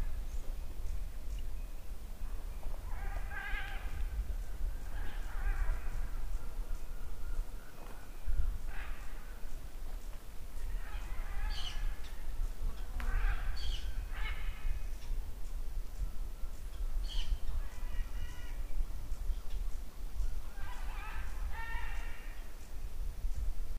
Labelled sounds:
Military Macaw (Ara militaris)
- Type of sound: alarm call